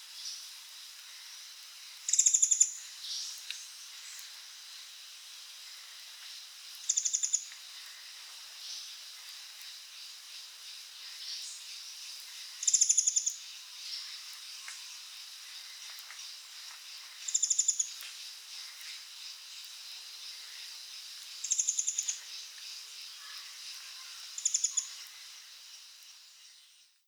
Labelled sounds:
Long-tailed Sibia (Heterophasia picaoides)
- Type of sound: call